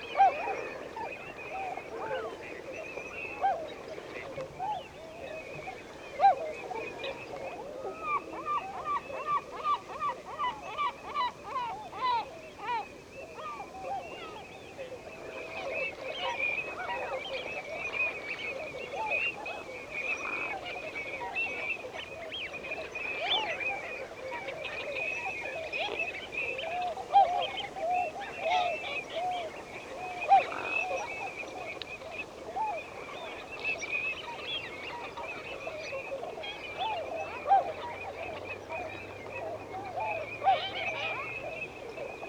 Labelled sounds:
Tundra Swan (Cygnus columbianus)